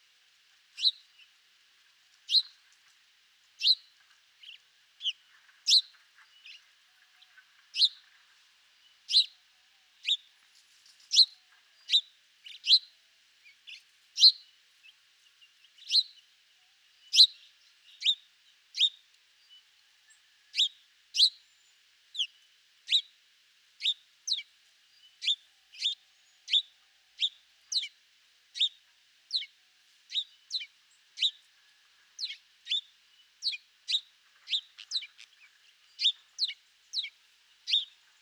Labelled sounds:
House Sparrow (Passer domesticus)
- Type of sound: call